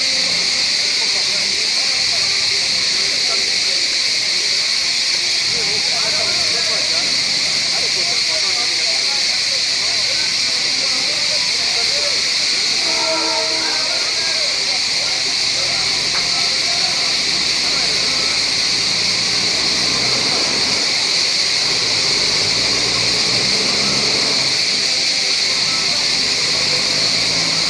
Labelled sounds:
Amur Falcon (Falco amurensis)
- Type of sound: flight call